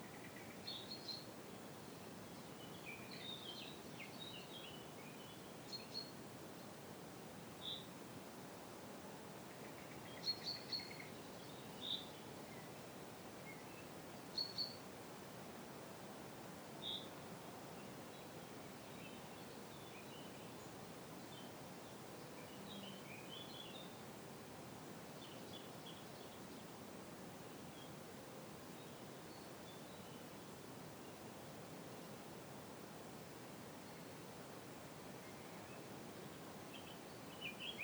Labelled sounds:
Common Chaffinch (Fringilla coelebs)